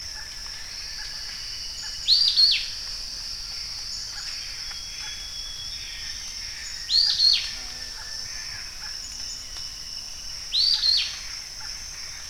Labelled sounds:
Dot-backed Antbird (Hylophylax punctulatus)